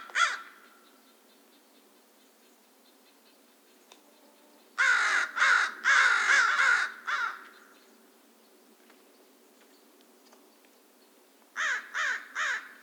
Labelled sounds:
American Crow (Corvus brachyrhynchos)
- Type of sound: call